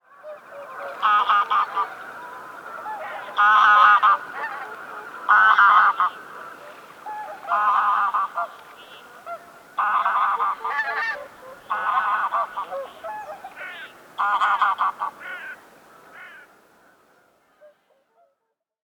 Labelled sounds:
Greylag Goose (Anser anser)
- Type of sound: call
- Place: Kallvik, Helsinki, Uusimaa, Finland
- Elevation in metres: 0
- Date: 2022-03-20 07:10